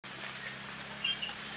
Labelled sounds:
Screaming Cowbird (Molothrus rufoaxillaris)
- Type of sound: song
- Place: Santa Rita do Novo Destino, Goiás, Chácara Jayrson, Brazil
- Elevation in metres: 500
- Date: 2018-11-16 14:52